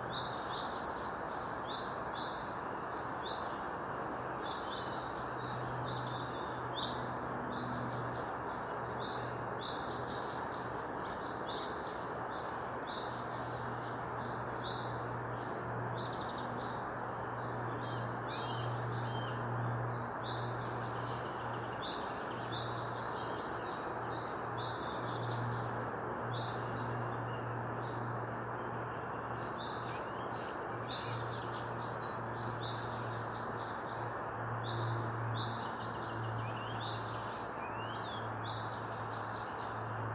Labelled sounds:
Common Firecrest (Regulus ignicapilla)
- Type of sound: song